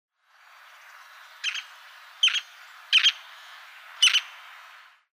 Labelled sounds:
Roseate Tern (Sterna dougallii)
- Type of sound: flight call
- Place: Marathon, Monroe, Florida, United States
- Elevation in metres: 0
- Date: 2013-06-12 09:15